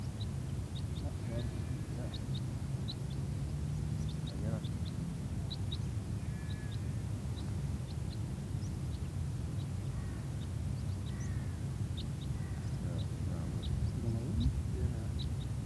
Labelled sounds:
Red Crossbill (Loxia curvirostra)
- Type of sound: flight call
- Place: Arrondissement Antwerpen (near Kalmthout), Antwerp, Flanders, Belgium
- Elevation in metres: 20
- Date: 2022-10-02 10:00